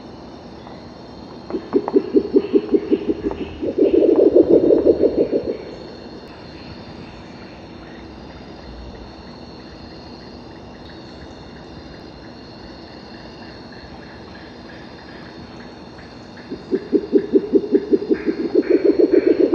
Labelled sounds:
Spectacled Owl (Pulsatrix perspicillata)
- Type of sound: song